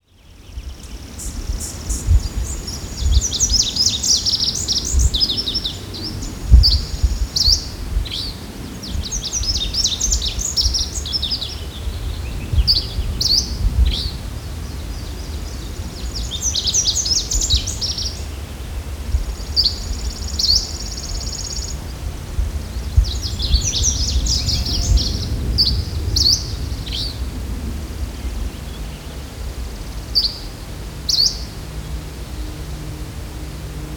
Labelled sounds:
American Dusky Flycatcher (Empidonax oberholseri)
- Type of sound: song
- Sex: male
- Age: adult
- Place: Wenatchee, Chelan County, Washington, United States
- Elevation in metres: 550
- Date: 2023-05-28 10:01